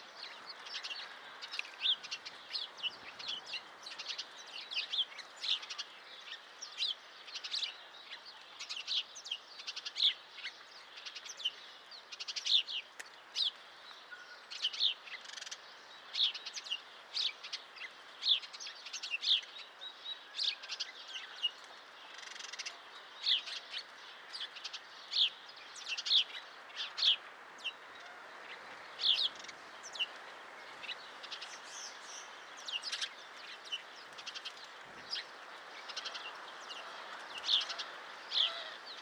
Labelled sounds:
Italian Sparrow (Passer italiae)